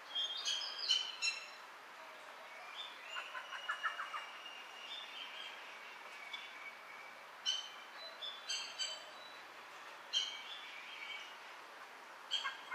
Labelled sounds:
Clay-colored Thrush (Turdus grayi)
- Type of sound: call